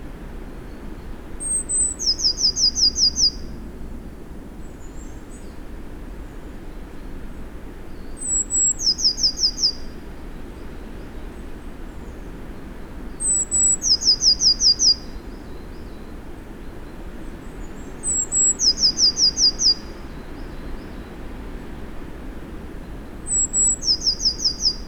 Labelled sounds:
Great Tit (Parus major)
- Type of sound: song